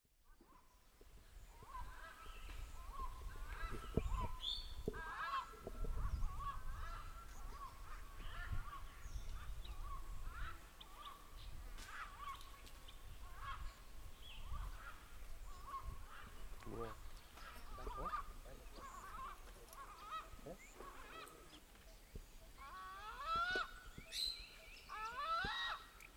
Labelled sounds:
Grey-headed Fish Eagle (Haliaeetus ichthyaetus)
- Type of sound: call
- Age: juvenile
- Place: Kaziranga National Park, Assam, India
- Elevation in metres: 90
- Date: 2015-03-30 11:00
- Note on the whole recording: Two or more distant birds (adults?) calling initially and then freshly plumaged juvenile much closer calling